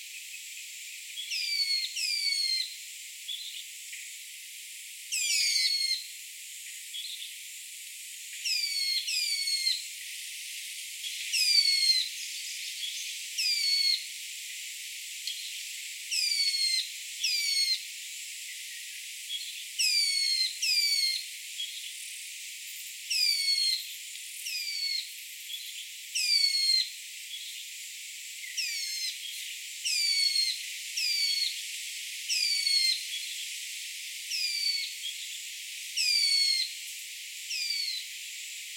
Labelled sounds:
Malagasy Bulbul (Hypsipetes madagascariensis)
- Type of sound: call